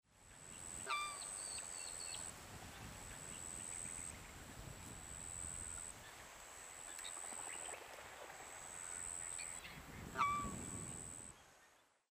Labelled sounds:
Black Swan (Cygnus atratus)
- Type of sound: call
- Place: Mareeba Tropical Savanna and Wetland Reserve, Queensland, Australia
- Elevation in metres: 420
- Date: 2015-08-18 15:00
- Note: Birds swimming in a lake